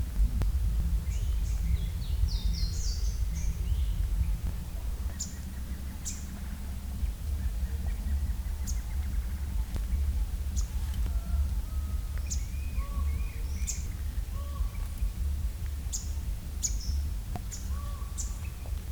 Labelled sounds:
Golden-crowned Warbler (Basileuterus culicivorus)
- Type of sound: call, song
- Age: adult
- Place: Hidrolândia, Mata do bacuri - Goiás, Brazil
- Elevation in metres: 750
- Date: 2023-06-18 6:50
- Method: in the hand